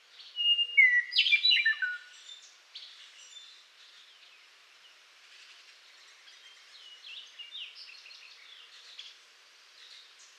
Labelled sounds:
Western Meadowlark (Sturnella neglecta)
- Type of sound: song